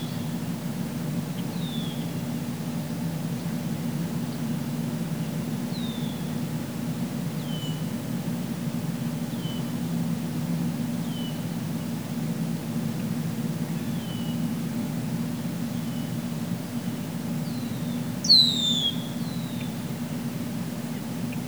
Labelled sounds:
Red-winged Blackbird (Agelaius phoeniceus)
- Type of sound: call
- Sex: male
- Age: adult
- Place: Rue Lafontaine, Laval, Québec, Canada
- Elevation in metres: 30
- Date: 2023-05-13 06:30
- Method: in the hand
- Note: Unmodified record. In the suburbs, small courtyard behind my house with bird feeders, several shrubs, cedar hedge and mature tree at my neighbors' house